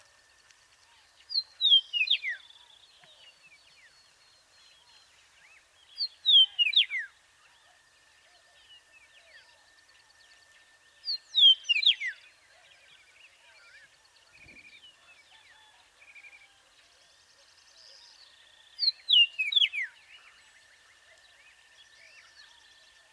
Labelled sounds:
Eastern Meadowlark (Sturnella magna)
- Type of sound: song
- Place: San Pablo Etla, San Pablo Etla, Oaxaca, Mexico
- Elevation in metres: 1700
- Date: 2021-05-04 08:30